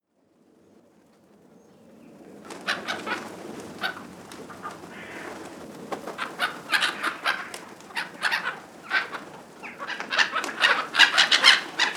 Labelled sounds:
Black-headed Gull (Chroicocephalus ridibundus)
- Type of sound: aggressive calls, call
- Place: Arnhem, Arnhem, Gelderland, Netherlands
- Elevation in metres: 10
- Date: 2018-03-04 10:05
- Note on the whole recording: feeding on bread